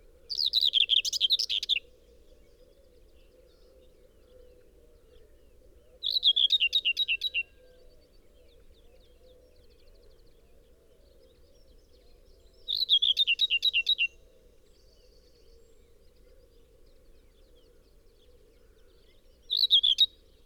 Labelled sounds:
Common Whitethroat (Curruca communis)